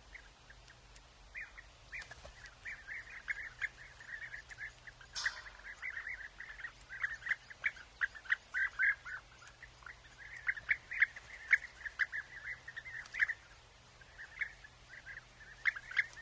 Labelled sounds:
European Bee-eater (Merops apiaster)